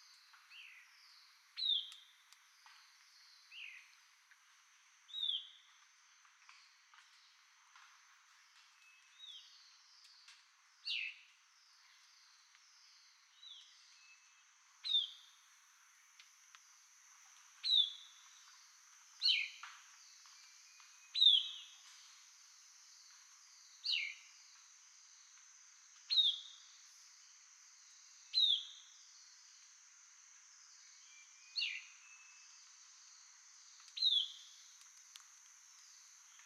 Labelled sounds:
Brown-chested Alethe (Chamaetylas poliocephala)
- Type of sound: song